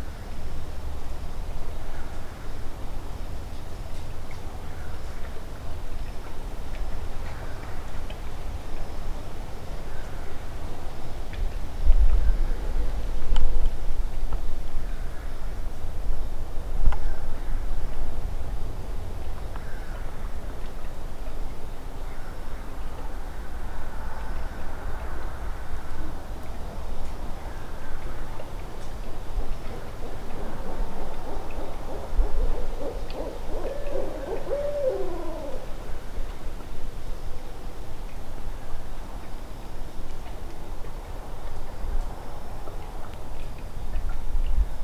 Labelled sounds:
Barred Owl (Strix varia)